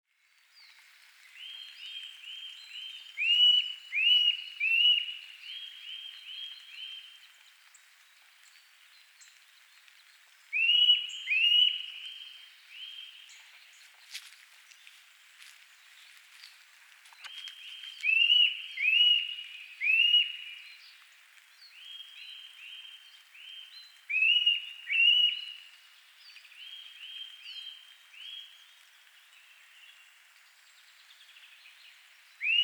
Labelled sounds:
Eurasian Nuthatch (Sitta europaea)
- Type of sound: song
- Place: Gmina Iłowo-Osada (near Iłowo-Osada), Działdowo County, Warmian-Masurian Voivodeship, Poland
- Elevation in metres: 170
- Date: 2014-03-22 09:00